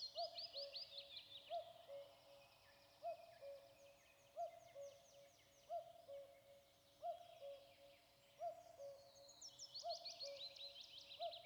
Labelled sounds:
Common Cuckoo (Cuculus canorus)
- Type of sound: song